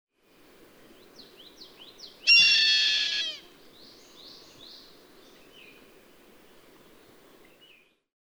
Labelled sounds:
Indian Grey Hornbill (Ocyceros birostris)